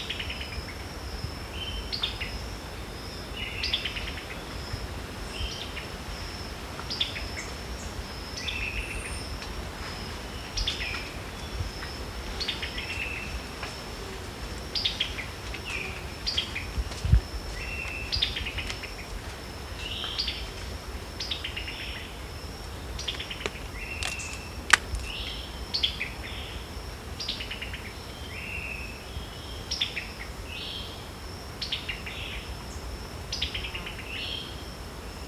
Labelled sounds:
Summer Tanager (Piranga rubra)
- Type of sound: call